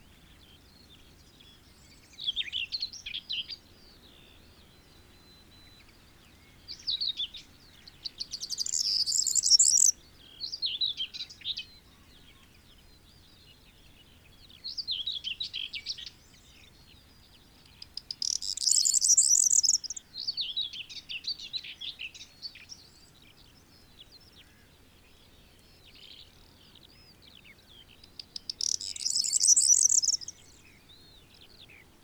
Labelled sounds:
Corn Bunting (Emberiza calandra)